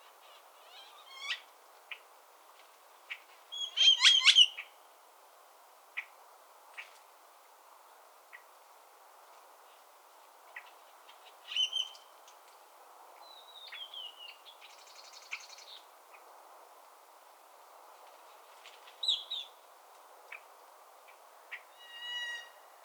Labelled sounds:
Great-tailed Grackle (Quiscalus mexicanus)